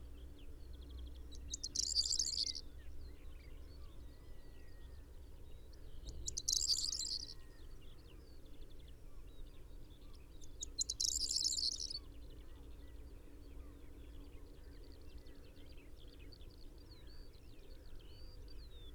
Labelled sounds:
Corn Bunting (Emberiza calandra)
- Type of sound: song